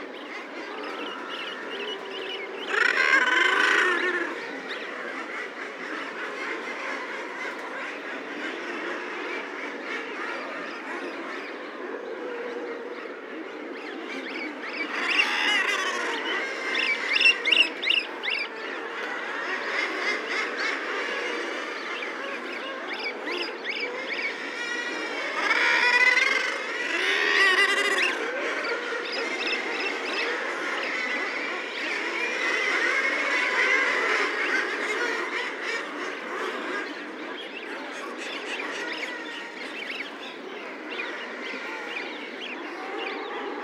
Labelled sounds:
Common Murre (Uria aalge)
- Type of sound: call